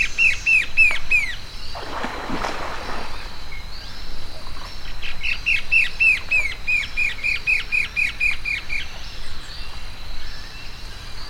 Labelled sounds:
Silvery-flanked Antwren (Myrmotherula luctuosa)
- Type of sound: song